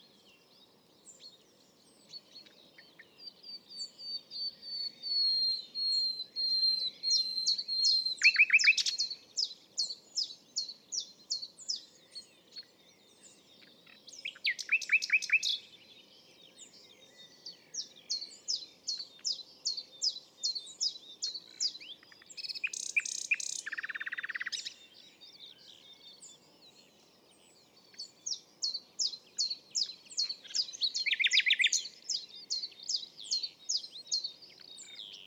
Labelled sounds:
Common Nightingale (Luscinia megarhynchos)
- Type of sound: song